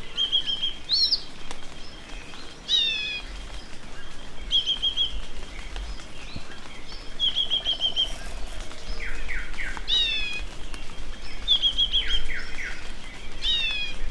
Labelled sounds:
Orange-bellied Euphonia (Euphonia xanthogaster)
- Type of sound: song